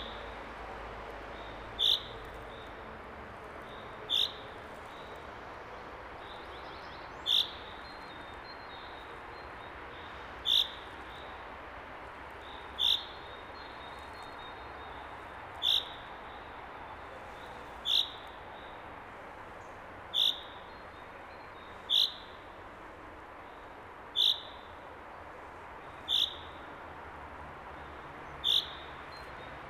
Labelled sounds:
Common Chaffinch (Fringilla coelebs)